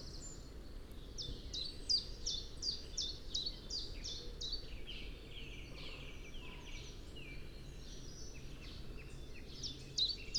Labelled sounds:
Common Chiffchaff (Phylloscopus collybita)
- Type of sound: song